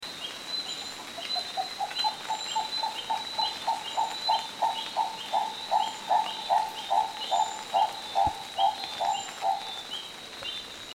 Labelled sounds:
Purple-crested Turaco (Gallirex porphyreolophus)
- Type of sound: song
- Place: Dlinza Forest Nature Reserve, Kwazulu-Natal, South Africa
- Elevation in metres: 550
- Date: 2018-12-28 06:53